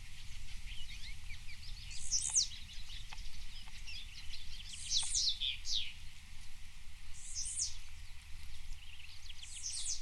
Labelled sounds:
Parrot-billed Seedeater (Sporophila peruviana)
- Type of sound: song